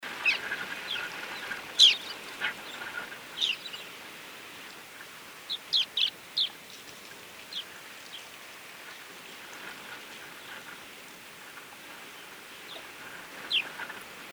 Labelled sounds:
Sclater's Lark (Spizocorys sclateri)
- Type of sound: call, flight call
- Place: Kenhardt (tanks south of town), Northern Cape, South Africa
- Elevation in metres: 950
- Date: 2017-09-16